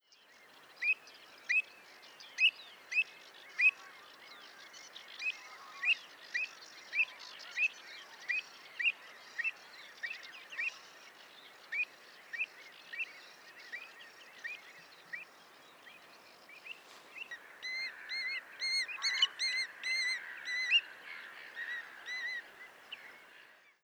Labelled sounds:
Pied Avocet (Recurvirostra avosetta)
- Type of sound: alarm call, flight call
- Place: Laheküla, Hiiumaa vald, Hiiu County, Estonia
- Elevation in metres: 0
- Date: 2022-06-04 06:30